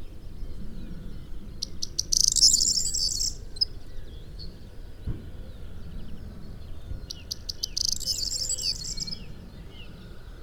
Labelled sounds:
Corn Bunting (Emberiza calandra)
- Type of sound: song